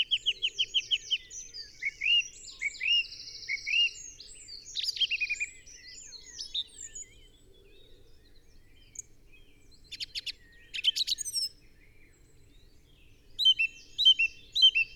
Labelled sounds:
Song Thrush (Turdus philomelos)
- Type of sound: song